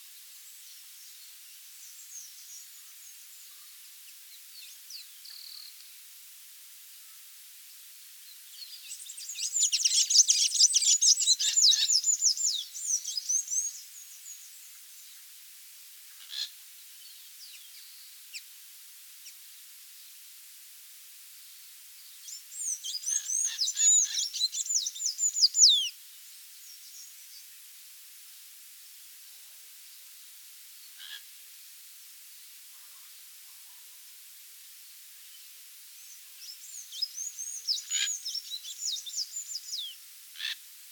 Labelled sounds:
Sayaca Tanager (Thraupis sayaca)
- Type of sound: song